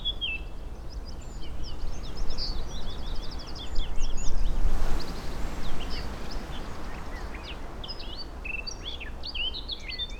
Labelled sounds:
Eurasian Blackcap (Sylvia atricapilla)
- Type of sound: song